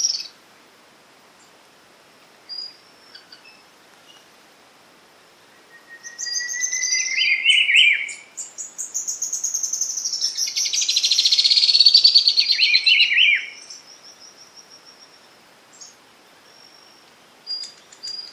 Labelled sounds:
Pallid Spinetail (Cranioleuca pallida)
- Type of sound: song